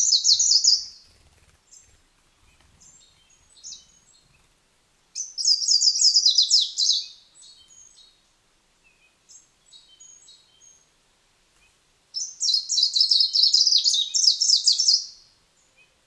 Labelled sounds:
Greenish Warbler (Phylloscopus trochiloides)
- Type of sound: song